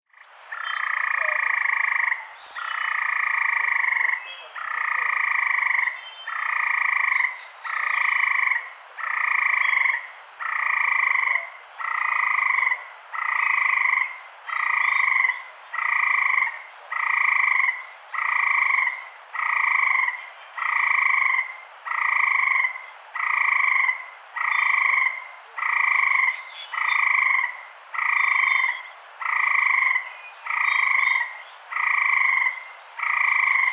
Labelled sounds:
Stiles's Tapaculo (Scytalopus stilesi)
- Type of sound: song
- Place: La Romera near Medellin, Antioquia, Colombia
- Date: 2011-02-05 07:00